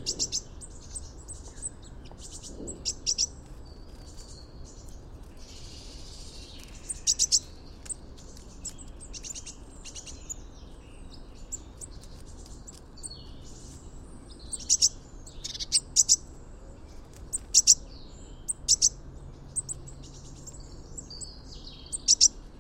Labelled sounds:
Eurasian Blue Tit (Cyanistes caeruleus)